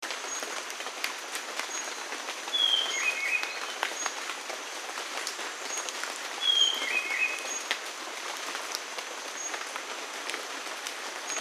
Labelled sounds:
White-breasted Wood Wren (Henicorhina leucosticta)
- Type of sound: song
- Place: Volcan Poas NP, Costa Rica
- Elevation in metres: 2300
- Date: 1997-11-12 10:30